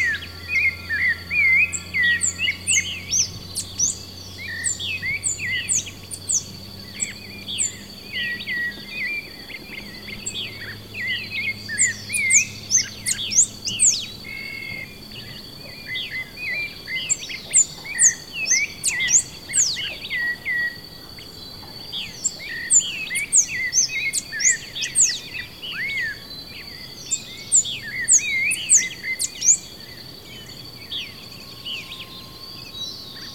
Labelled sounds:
Rufous-bellied Thrush (Turdus rufiventris)
- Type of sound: song